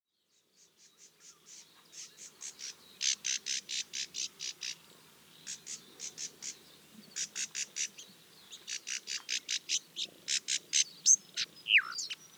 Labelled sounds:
Brown Thornbill (Acanthiza pusilla)
- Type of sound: call
- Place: Waterhouse, Dorset Council, Tasmania, Australia
- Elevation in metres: 40
- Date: 2019-10-09 09:00